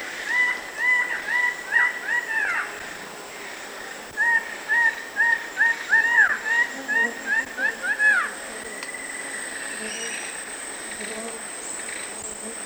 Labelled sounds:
Mouse-colored Antshrike (Thamnophilus murinus)